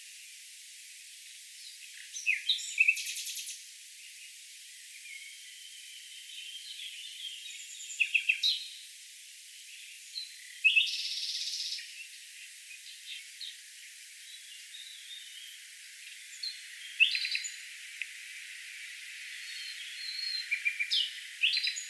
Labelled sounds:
Common Nightingale (Luscinia megarhynchos)
- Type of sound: song